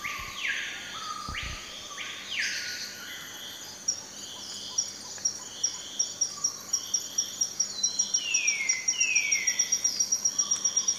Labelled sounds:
Red-and-black Grosbeak (Periporphyrus erythromelas)
- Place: Belterra, PA - Bacia, Brazil
- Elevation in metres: 261
- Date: 2010-10-22 7:40